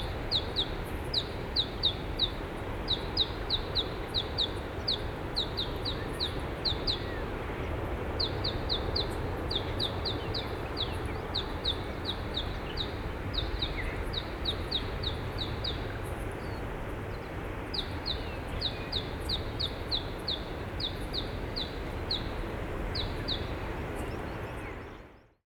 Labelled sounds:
New Holland Honeyeater (Phylidonyris novaehollandiae)
- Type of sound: call